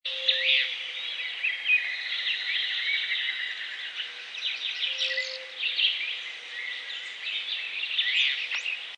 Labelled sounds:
Lesser Elaenia (Elaenia chiriquensis)
- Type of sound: call
- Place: Reserva Biológica de Saltinho, Tamandaré, Pernambuco, Brazil
- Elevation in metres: 140
- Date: 2006-02-18 7:00